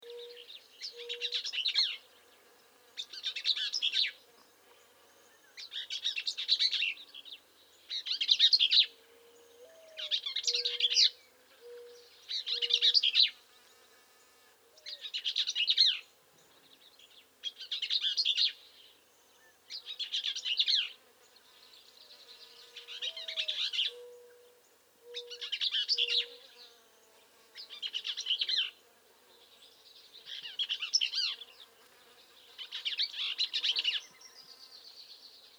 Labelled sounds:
Bell's Vireo (Vireo bellii)
- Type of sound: song
- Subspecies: arizonae
- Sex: male
- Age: adult
- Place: Round Valley, Chiricahua Mountains, Cochise Co., Arizona, United States
- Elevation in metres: 1300
- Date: 2020-04-06 07:07
- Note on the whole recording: counter-singing to two others; moving around often, exposed to semi-exposed perches 3-4 m up in leafless desert scrub; loudest after 2:00; individual no 1 of 2 recorded today